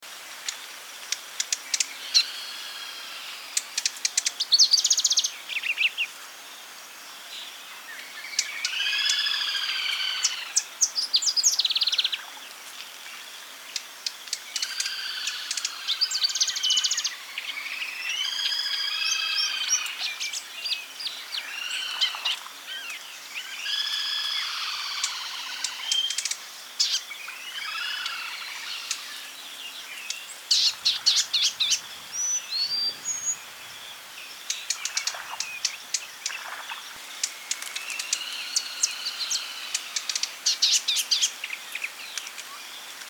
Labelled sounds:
Variable Sunbird (Cinnyris venustus)
- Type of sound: call, song
- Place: Arusha National Park, Small Momela Lake, Arumeru, Arusha Region, Tanzania
- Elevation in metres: 1400
- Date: 2017-11-10 08:08